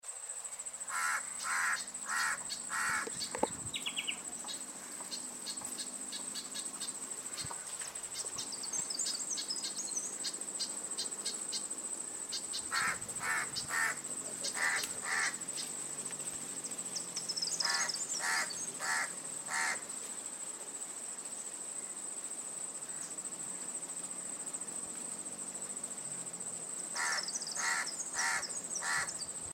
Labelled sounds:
House Crow (Corvus splendens)
- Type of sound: call
- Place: Michamvi Kae, Kati, Unguja South Region, Tanzania
- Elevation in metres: 20
- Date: 2019-10-02 16:00